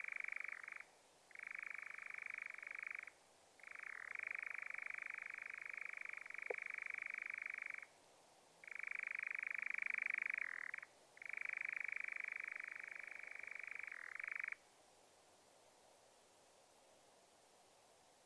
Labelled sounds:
European Nightjar (Caprimulgus europaeus)
- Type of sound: song